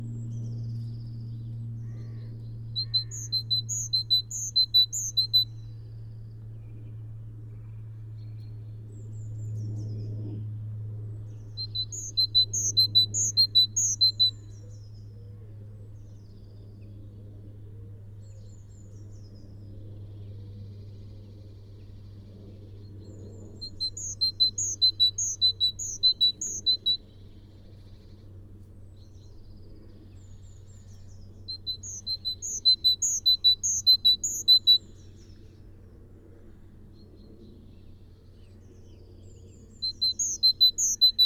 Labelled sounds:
Great Tit (Parus major)
- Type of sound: call
- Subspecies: newtoni
- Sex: male
- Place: Great Britain (near Helperthorpe), North Yorkshire, England, United Kingdom
- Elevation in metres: 80
- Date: 2019-02-11 07:35
- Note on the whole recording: Great tit call ... not filtered ... parabolic ... background noise ... bird preening